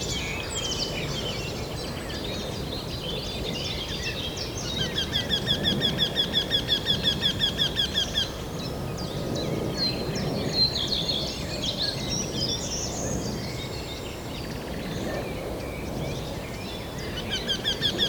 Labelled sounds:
Eurasian Wryneck (Jynx torquilla)
- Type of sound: song